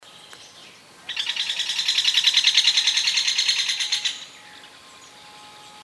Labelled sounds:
Great Spotted Woodpecker (Dendrocopos major)
- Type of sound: call
- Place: Castricum, Castricum, Noord-Holland, Netherlands
- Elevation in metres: 20
- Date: 2013-04-21 18:15